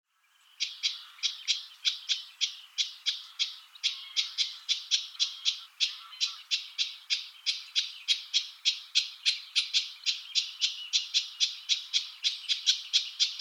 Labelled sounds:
Garden Warbler (Sylvia borin)
- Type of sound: alarm call
- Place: NAM-locatie Drooggemaakte Grote Polder, Stompwijk, ZH, Netherlands
- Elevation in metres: -5
- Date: 2014-06-26 06:00